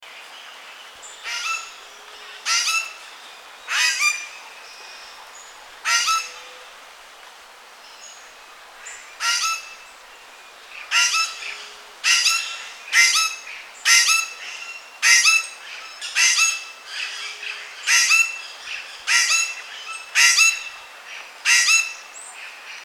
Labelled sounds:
Mexican Cacique (Cassiculus melanicterus)
- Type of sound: call
- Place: La Bajada, San Blas, Nayarit, Mexico
- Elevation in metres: 280
- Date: 2015-04-08 10:24